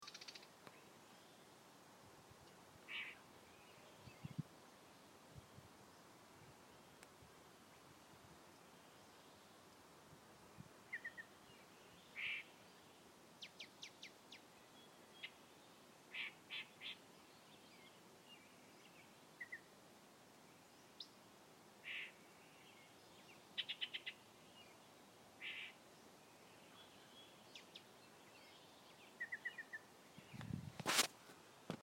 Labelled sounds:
Yellow-breasted Chat (Icteria virens)
- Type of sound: song
- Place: Port Moody, BC, Canada
- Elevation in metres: 40
- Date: 2018-06-02 14:00